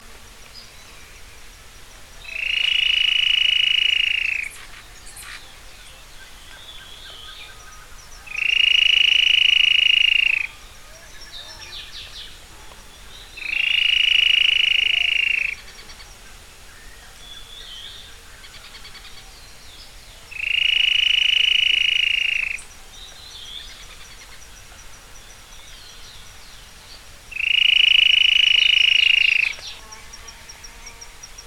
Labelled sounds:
Caatinga Antwren (Herpsilochmus sellowi)
- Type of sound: song
- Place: Boa Nova dry area, Bahia, Brazil
- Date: 2004-02-04 07:00
- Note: ID certainty 100%. (Archiv. tape 306 side B track 28 seq. A)